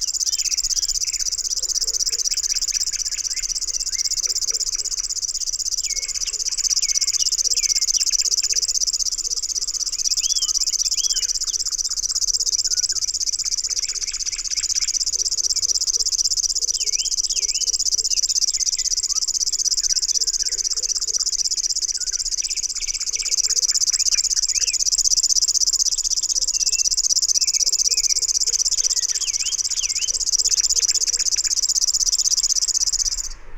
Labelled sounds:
River Warbler (Locustella fluviatilis)
- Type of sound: song